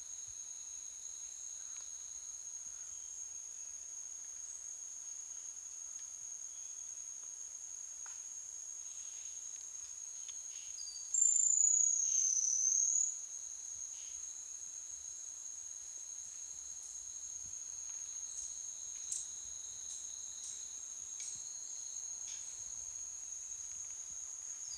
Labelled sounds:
Golden-crowned Spadebill (Platyrinchus coronatus)
- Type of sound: song